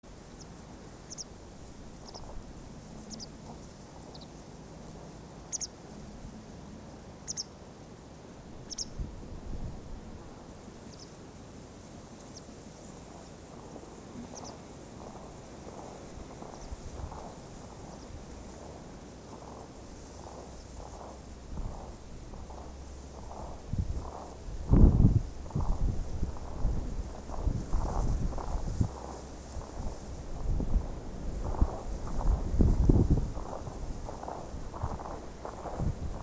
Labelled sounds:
White Wagtail (Motacilla alba)
- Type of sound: flight call
- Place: Nizhnii Baskunchak, Akhtubinsky District, Astrakhanskaya oblast', Russian Federation
- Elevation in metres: -20
- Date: 2021-09-26 08:00